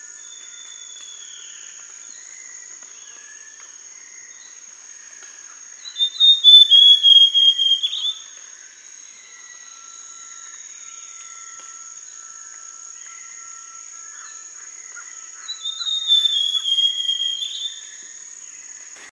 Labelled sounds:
Rothschild's Grosbeak (Cyanocompsa rothschildii)
- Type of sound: song